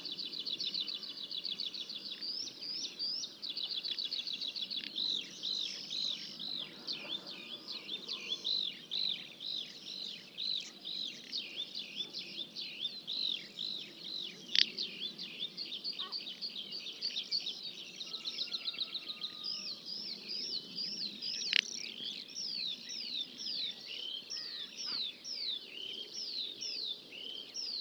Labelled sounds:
Little Bustard (Tetrax tetrax)
- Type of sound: song